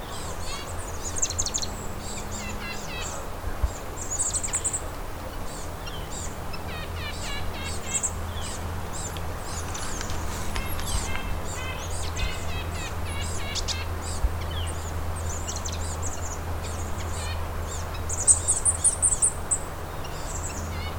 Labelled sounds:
Red-breasted Nuthatch (Sitta canadensis)
- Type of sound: call